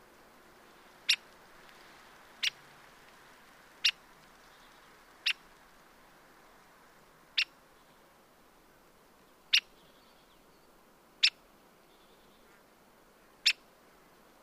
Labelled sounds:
White-winged Woodpecker (Dendrocopos leucopterus)
- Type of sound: call